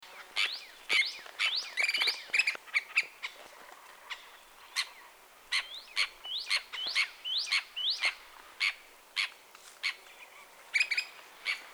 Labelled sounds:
Nutting's Flycatcher (Myiarchus nuttingi)
- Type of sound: call, song
- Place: Oaxaca: West of Tehuantepec (north of rd), Mexico
- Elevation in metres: 100
- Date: 2015-03-25 08:25